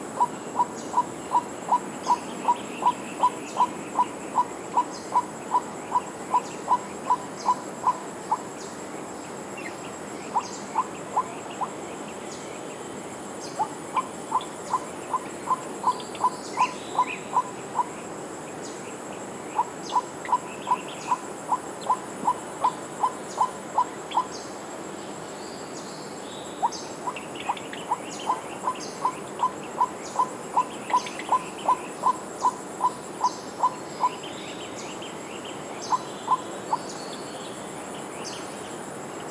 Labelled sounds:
White-breasted Waterhen (Amaurornis phoenicurus)
- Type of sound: call
- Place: Kent Ridge Park, Singapore
- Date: 2022-06-14 18:44